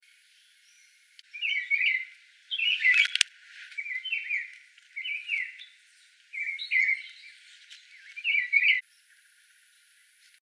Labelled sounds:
Buff-throated Saltator (Saltator maximus)
- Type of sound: song
- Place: Reserva Ecológica dos Petroleiros, Tinguá, Nova Iguaçu, RJ, Brazil
- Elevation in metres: 80
- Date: 2016-09-03 14:00